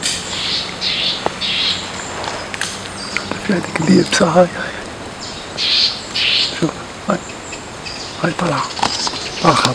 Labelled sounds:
Algerian Nuthatch (Sitta ledanti)
- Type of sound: call, son des observateurs lors de l'enregistrement
- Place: El Aouana, Jijel Province, Algeria
- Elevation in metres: 440
- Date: 2016-09-24 12:30